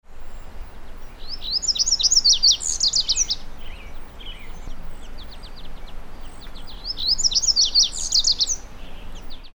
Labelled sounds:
Lazuli Bunting (Passerina amoena)
- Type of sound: song
- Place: United States Martin Rd, Skagit Co., WA, United States
- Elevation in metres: 73
- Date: 2009-06-25 7:24